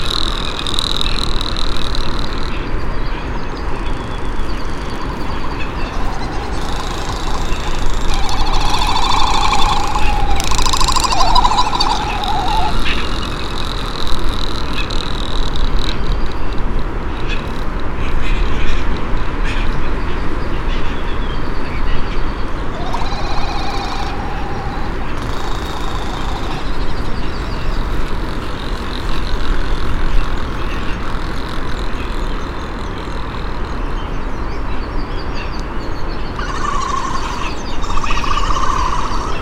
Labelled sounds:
Great Frigatebird (Fregata minor)